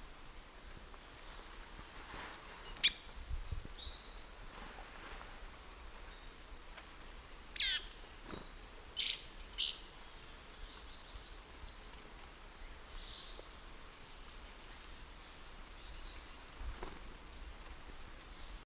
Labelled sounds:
Willow Tit (Poecile montanus)